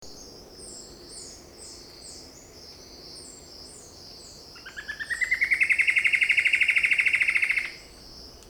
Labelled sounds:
Plumbeous Antbird (Myrmelastes hyperythrus)
- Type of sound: song
- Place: Rio Branco, Rio Branco, Acre, Brazil
- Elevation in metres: 160
- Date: 2014-06-02 08:00